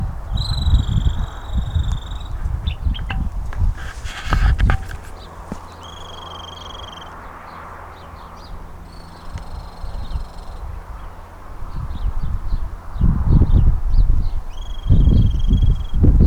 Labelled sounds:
Fulvous Babbler (Argya fulva)
- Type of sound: alarm call
- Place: Errachidia Province, Drâa-Tafilalet, Morocco
- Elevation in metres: 750
- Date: 2014-03-24 13:35
- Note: Flock of 5